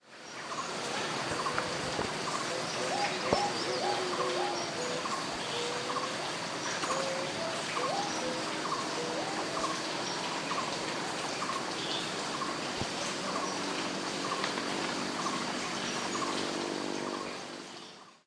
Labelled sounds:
Sumatran Green Pigeon (Treron oxyurus)
- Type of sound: call
- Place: Sumatra, Kabupaten Toba Samosir, Sumatera Utara, Indonesia
- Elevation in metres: 1200
- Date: 2019-09-16 07:00